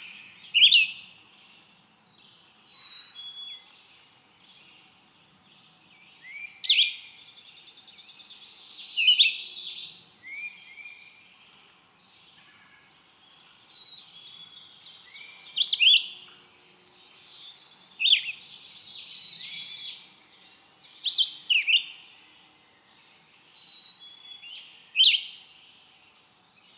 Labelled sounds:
Red-eyed Vireo (Vireo olivaceus)
- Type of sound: song